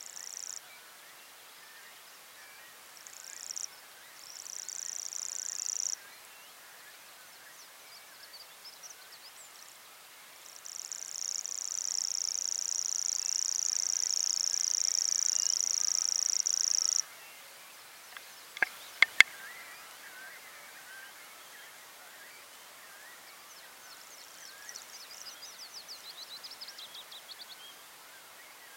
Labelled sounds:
Common Grasshopper Warbler (Locustella naevia)
- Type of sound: song